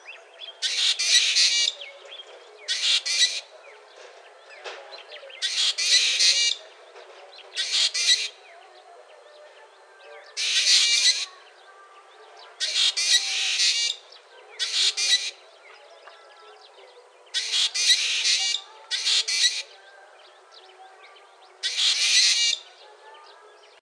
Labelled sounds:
Black Drongo (Dicrurus macrocercus)
- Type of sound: call